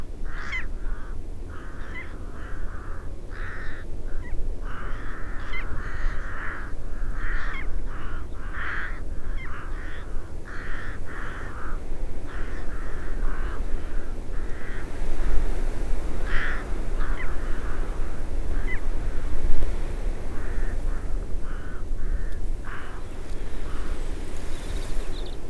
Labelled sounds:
Rook (Corvus frugilegus)
- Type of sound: call, flight call
- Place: Ryedale District (near West Lutton), North Yorkshire, England, United Kingdom
- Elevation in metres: 90
- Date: 2017-10-15 09:43